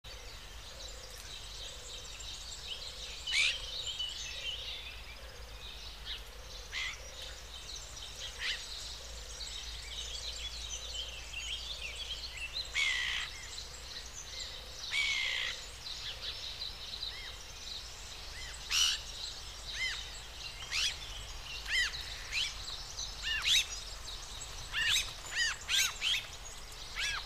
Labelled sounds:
Iberian Magpie (Cyanopica cooki)
- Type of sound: call, flight call
- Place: río parroso, cantillana, sevilla, andalucía, Spain
- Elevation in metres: 20
- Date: 2017-06-04